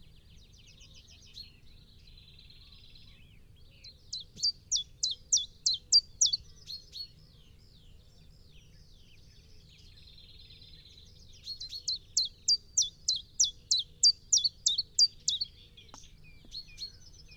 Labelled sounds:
Common Chiffchaff (Phylloscopus collybita)
- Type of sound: song